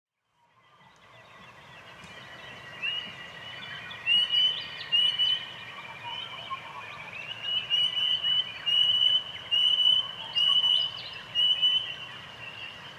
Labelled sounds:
Noisy Miner (Manorina melanocephala)
- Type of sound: dawn song
- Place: Bimbi, New South Wales, Australia
- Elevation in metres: 480
- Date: 2021-10-09 06:00